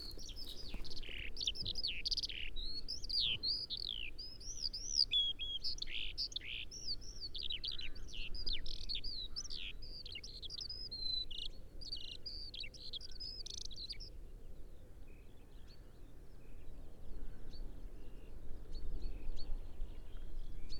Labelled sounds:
Eurasian Skylark (Alauda arvensis)
- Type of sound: song
- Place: Ryedale District (near West Heslerton), North Yorkshire, England, United Kingdom
- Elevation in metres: 160
- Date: 2017-04-30 06:57